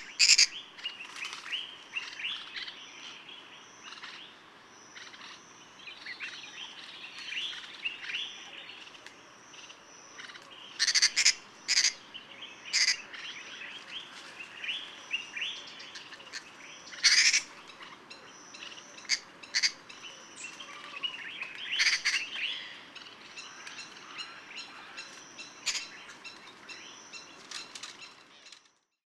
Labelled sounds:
Blackcap Babbler (Turdoides reinwardtii)